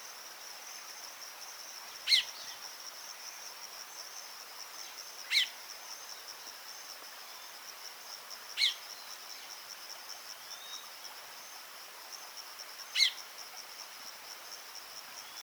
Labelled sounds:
Lemon-rumped Tanager (Ramphocelus icteronotus)
- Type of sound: call